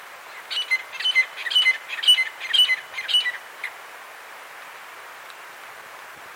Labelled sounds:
Grey Francolin (Ortygornis pondicerianus)
- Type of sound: call
- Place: Waialua, Honolulu County, Hawaii, United States
- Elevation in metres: 0
- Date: 2015-01-01 09:00